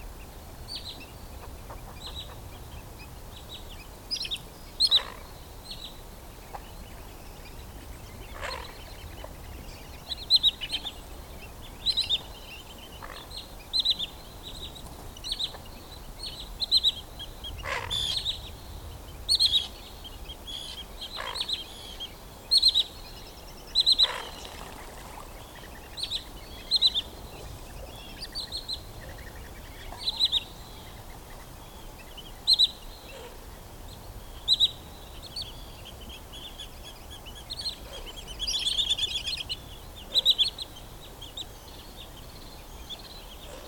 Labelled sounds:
Wood Sandpiper (Tringa glareola)